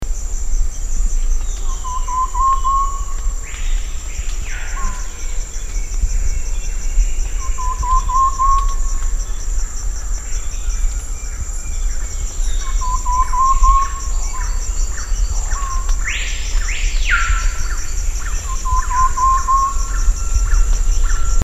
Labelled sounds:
Tapajos Antpitta (Myrmothera subcanescens)
- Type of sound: song
- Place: Jaci-Paraná, Porto Velho, Rondônia, Brazil
- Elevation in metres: 120
- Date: 2013-01-17 07:57
- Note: Terra firme forest with dense bamboo stands